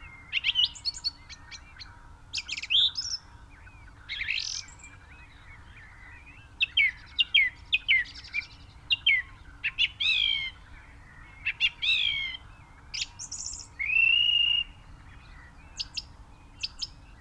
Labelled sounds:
Song Thrush (Turdus philomelos)
- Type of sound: song